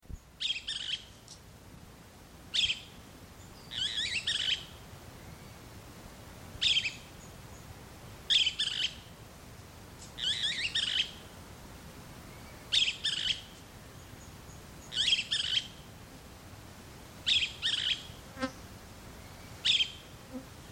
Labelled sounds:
Boat-billed Flycatcher (Megarynchus pitangua)
- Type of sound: Insistent singing
- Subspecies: pitangua
- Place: Hato Masaguaral, 54 km S Calabozo, Aragua, Venezuela
- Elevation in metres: 64
- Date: 1984-12-09